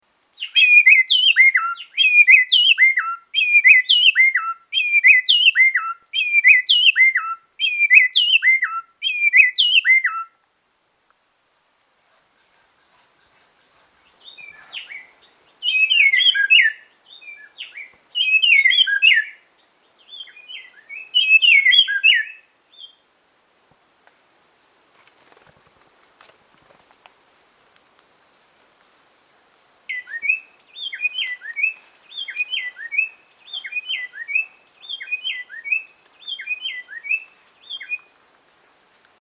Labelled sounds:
Sooty-headed Wren (Pheugopedius spadix)
- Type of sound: song
- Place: Cerro Pirre (ridge), Panama
- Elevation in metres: 1100
- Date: 2016-12-14